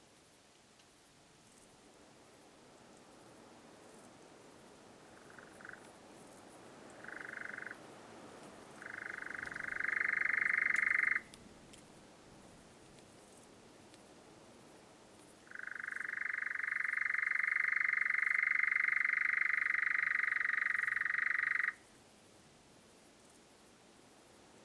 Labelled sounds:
European Nightjar (Caprimulgus europaeus)